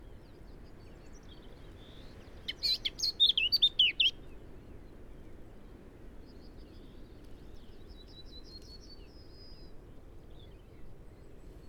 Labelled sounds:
Eurasian Blackcap (Sylvia atricapilla)
- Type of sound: song
- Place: Ryedale District (near West Lutton), North Yorkshire, England, United Kingdom
- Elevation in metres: 100
- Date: 2016-05-02 06:09